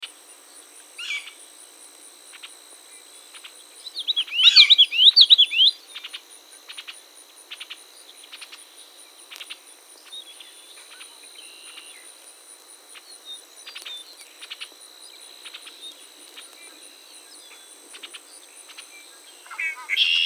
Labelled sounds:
Common Yellowthroat (Geothlypis trichas)
- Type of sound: song
- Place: Anahuac, Chambers County, Texas, United States
- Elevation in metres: 0
- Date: 2018-05-23
- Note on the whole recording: 300 Hz high pass filter and volume normalized